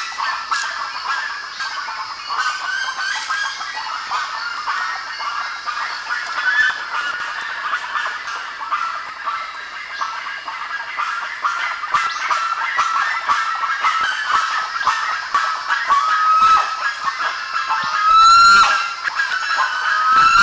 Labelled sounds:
Cauca Guan (Penelope perspicax)
- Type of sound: alarm call